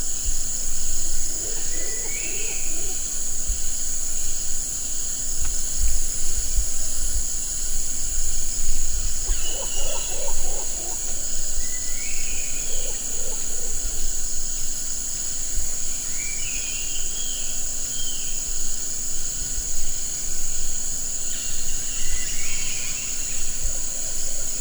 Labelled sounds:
Green Imperial Pigeon (Ducula aenea)
- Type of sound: song